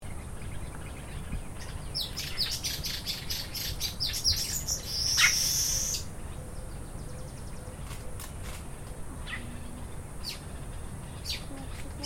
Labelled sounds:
Village Weaver (Ploceus cucullatus)
- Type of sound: song
- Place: Mbam et Djerem National Park, starting point in the bank of the river, Cameroon
- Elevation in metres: 750
- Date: 2019-03-07 11:00
- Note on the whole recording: Same male as XC468046: but in this case in a longer cut . This is the 4 cut. Same recording distance